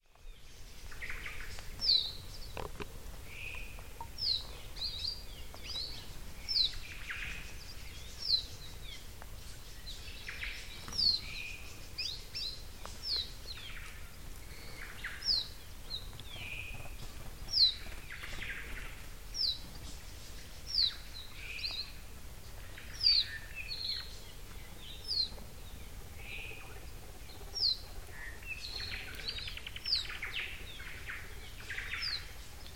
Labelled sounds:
Hawaii Akepa (Loxops coccineus)
- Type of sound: begging call, call
- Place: Stainback Highway, Mauna Loa Boy's School, Kulani Tract, Hawaii Island, Hawaii, United States
- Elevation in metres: 1700
- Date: 2013-09-01 17:57